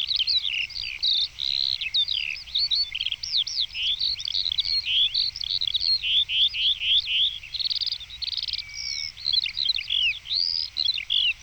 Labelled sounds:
Eurasian Skylark (Alauda arvensis)
- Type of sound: song